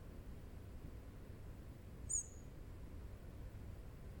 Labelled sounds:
Hawfinch (Coccothraustes coccothraustes)
- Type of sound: nocturnal flight call
- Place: Wolfenbüttel, Niedersachsen, Germany
- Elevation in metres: 90
- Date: 2021-09-21 01:42